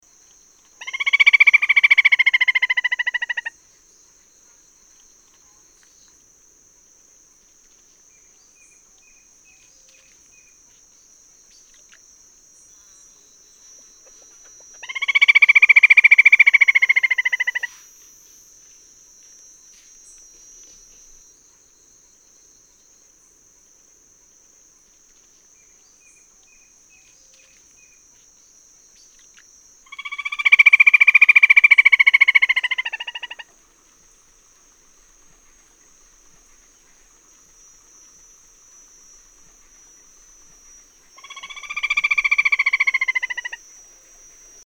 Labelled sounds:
Black-banded Crake (Laterallus fasciatus)
- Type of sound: song
- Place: El Para, east of Archidona, Napo, Ecuador
- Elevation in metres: 750
- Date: 2011-01-14 11:20